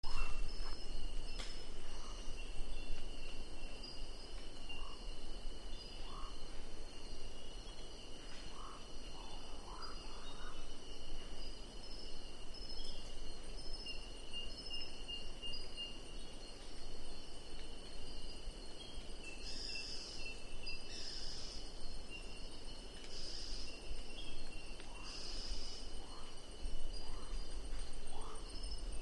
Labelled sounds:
Blackish Nightjar (Nyctipolus nigrescens)
- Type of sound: call
- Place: Cristalino Jungle Lodge, MT, Brazil
- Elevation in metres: 260
- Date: 2011-09-22 04:53
- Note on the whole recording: Faint purring calls along the Taboca trail 1/2km from lodge in terra firme forest